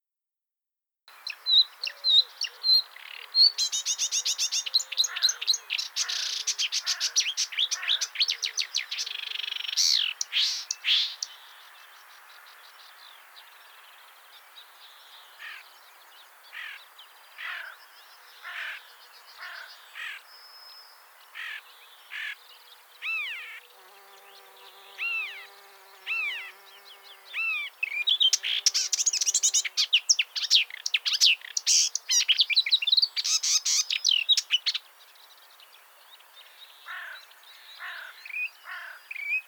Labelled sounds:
Marsh Warbler (Acrocephalus palustris)
- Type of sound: imitation, song, mimicry/imitation
- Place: Obere Filze (near Issing), Landsberg/Lech, Oberbayern, Bayern, Germany
- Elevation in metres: 700
- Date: 2022-06-03 08:16